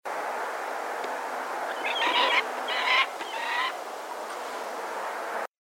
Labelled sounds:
Peregrine Falcon (Falco peregrinus)
- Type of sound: call
- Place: Mesa la Pitahaya, Mexico
- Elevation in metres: 300
- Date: 2001-03-04 11:25